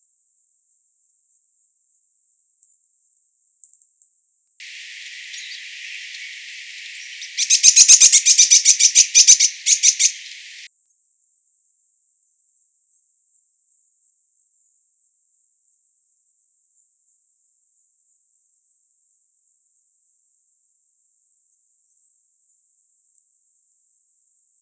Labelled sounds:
Great Tit (Parus major)